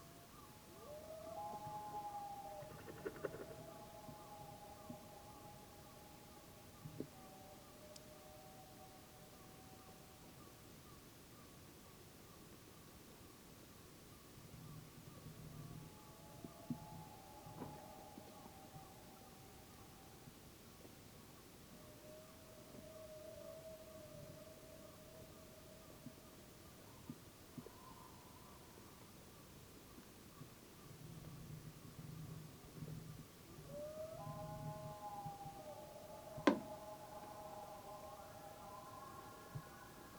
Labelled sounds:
Common Loon (Gavia immer)